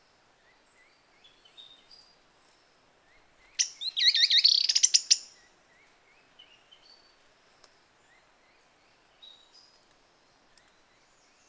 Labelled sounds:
Grey-throated Leaftosser (Sclerurus albigularis)
- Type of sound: call